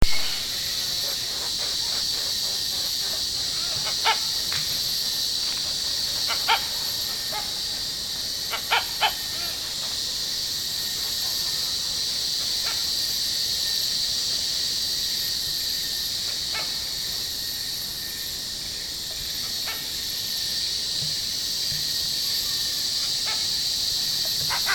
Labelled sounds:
Plain-pouched Hornbill (Rhyticeros subruficollis)
- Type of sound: flight call
- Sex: female, male
- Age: adult
- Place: Tanintharyi (near Chaung-nauk-pyan), Myeik, Tanintharyi Region, Myanmar
- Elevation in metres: 120
- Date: 2015-05-29 10:00